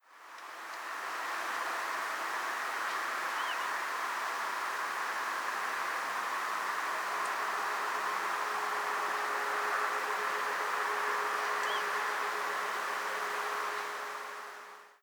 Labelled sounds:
Little Ringed Plover (Charadrius dubius)
- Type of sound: nocturnal flight call
- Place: Bielefeld, North Rhine-Westphalia, Germany
- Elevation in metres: 110
- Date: 2020-09-10 23:55
- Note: Two calls during NocMig recording (Olympus LS-3 & Dodotronics parabolic dish)